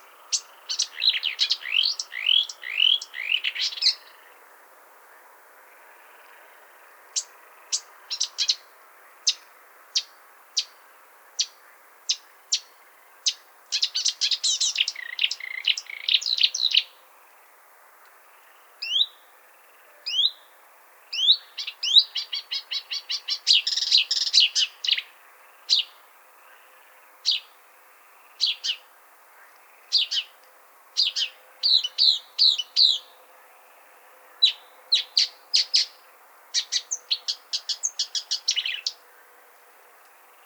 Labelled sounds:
Marsh Warbler (Acrocephalus palustris)